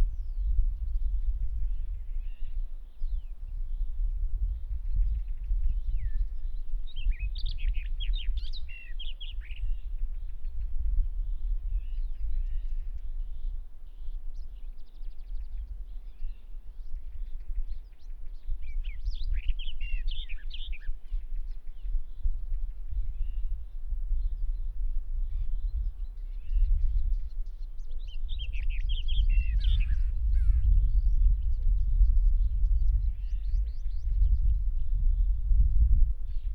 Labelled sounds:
Barred Warbler (Curruca nisoria)
- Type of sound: song